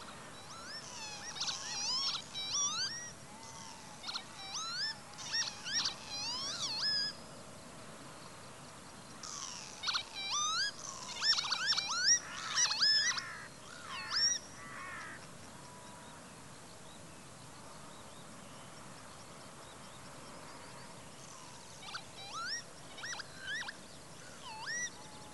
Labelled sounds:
Northern Lapwing (Vanellus vanellus)
- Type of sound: nocturnal flight call